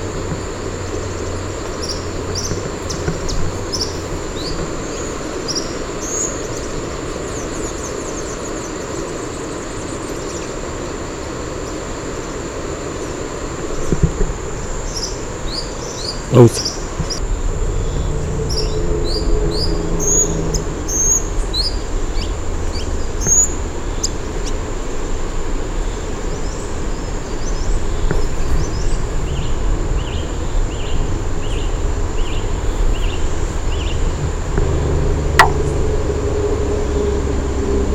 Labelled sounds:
Scaly-breasted Hummingbird (Phaeochroa cuvierii)
- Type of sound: song